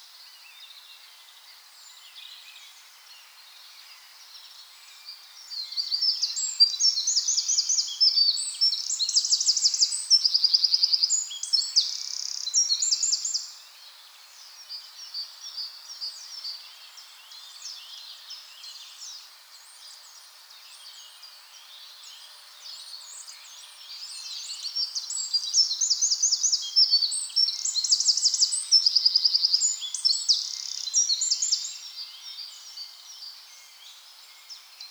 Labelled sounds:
Eurasian Wren (Troglodytes troglodytes)
- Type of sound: song